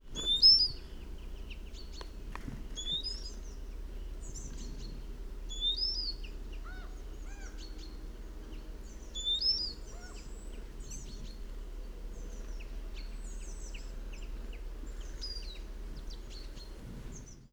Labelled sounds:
Eurasian Siskin (Spinus spinus)
- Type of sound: call, flight call
- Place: Sönnerstgrundet, Umeå, Västerbottens län, Sweden
- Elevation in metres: 0
- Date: 2018-07-09 06:00